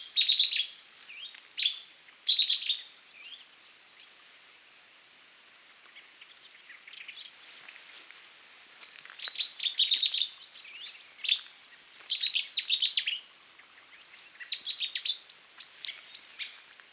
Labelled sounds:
Cetti's Warbler (Cettia cetti)
- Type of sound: aberrant, alarm call, imitation, song, song including mimicry like pallas's leaf warbler
- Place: Armorique Natural Regional Park (near Ouessant), Finistère, Bretagne, France
- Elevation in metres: 30
- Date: 2021-11-11 08:00